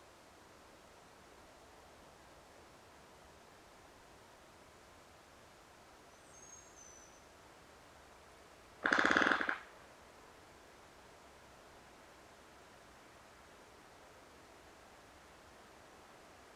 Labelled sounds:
Eurasian Three-toed Woodpecker (Picoides tridactylus)
- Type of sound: drumming